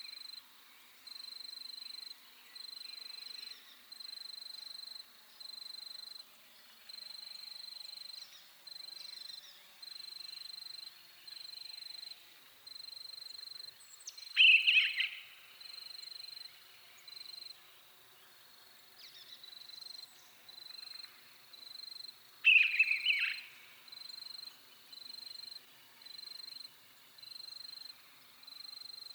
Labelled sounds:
Eastern Bluebird (Sialia sialis)